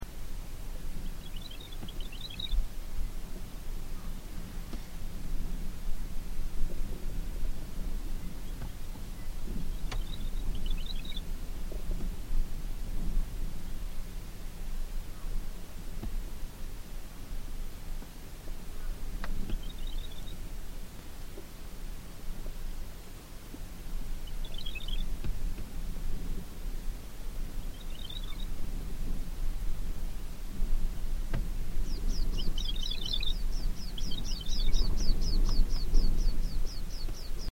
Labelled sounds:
Large-billed Lark (Galerida magnirostris)
- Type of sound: call
- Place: Beaufort West, Central Karoo DC, Western Cape, South Africa
- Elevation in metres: 900
- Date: 2015-11-01 10:00